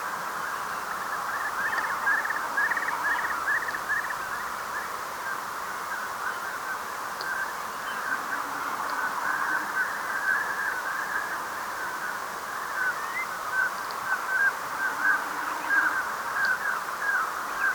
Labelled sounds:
Common Scoter (Melanitta nigra)
- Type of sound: song